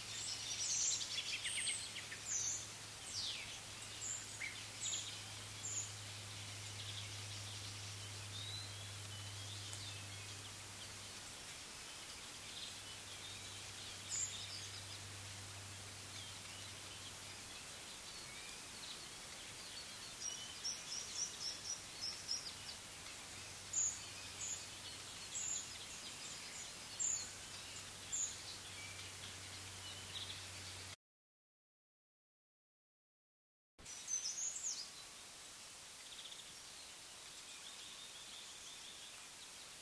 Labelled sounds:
Short-toed Treecreeper (Certhia brachydactyla)